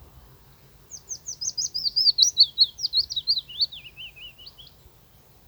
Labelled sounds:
Willow Warbler (Phylloscopus trochilus)
- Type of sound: song
- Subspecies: trochilus
- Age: adult
- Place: Skinningrove, Redcar and Cleveland, England, United Kingdom
- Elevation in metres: 50
- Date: 2023-06-13 14:15